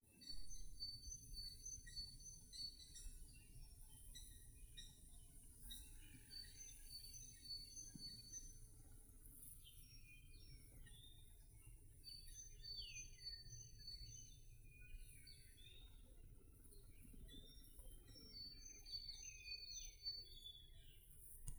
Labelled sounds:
Forest Wagtail (Dendronanthus indicus)
- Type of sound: song
- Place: Shanghai, Shanghai, China
- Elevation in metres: 0
- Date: 2023-05-18 08:46